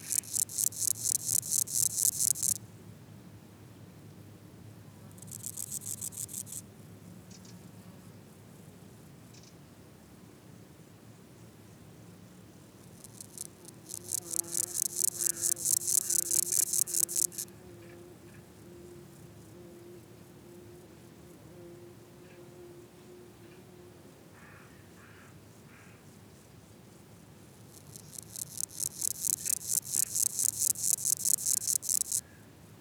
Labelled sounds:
Meadow Grasshopper (Pseudochorthippus parallelus)
- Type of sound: calling song